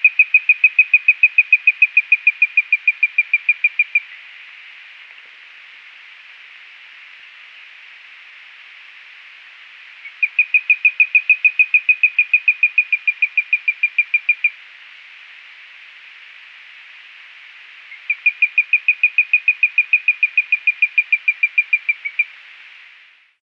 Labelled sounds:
Olive-crowned Crescentchest (Melanopareia maximiliani)
- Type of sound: song